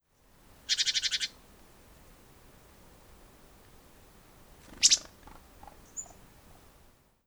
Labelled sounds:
Great Tit (Parus major)
- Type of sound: alarm call, call
- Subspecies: major
- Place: Reina, Saaremaa Parish, Saare maakond, Estonia
- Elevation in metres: 10
- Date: 2020-08-14 08:00